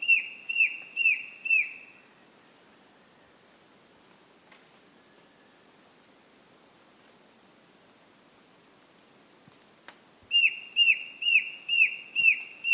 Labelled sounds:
Black-headed Antbird (Percnostola rufifrons)
- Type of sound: song